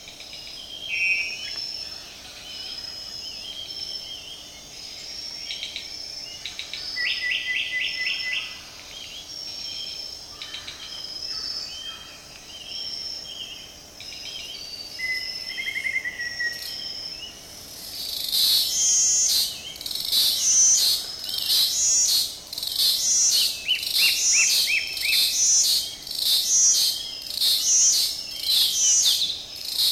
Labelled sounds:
Lawrence's Thrush (Turdus lawrencii)